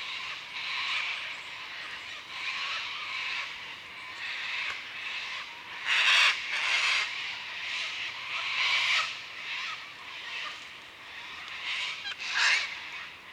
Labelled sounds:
Sulphur-crested Cockatoo (Cacatua galerita)